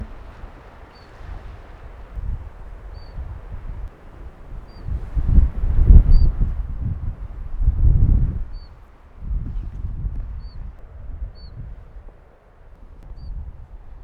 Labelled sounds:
Common Chiffchaff (Phylloscopus collybita)
- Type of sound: call
- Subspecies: tristis
- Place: Stockholms län, Sweden
- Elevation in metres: 0
- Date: 2022-09-27 10:00